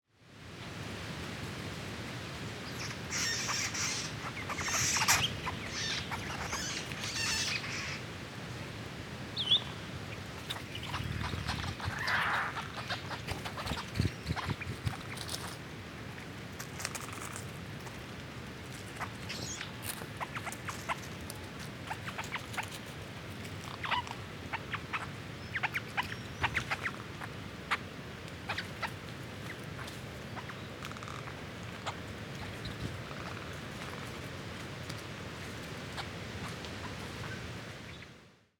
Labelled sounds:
White-browed Babbler (Pomatostomus superciliosus)
- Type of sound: call
- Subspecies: gilgandra
- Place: The Pilliga, New South Wales, Australia
- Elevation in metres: 320
- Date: 2020-06-27 10:30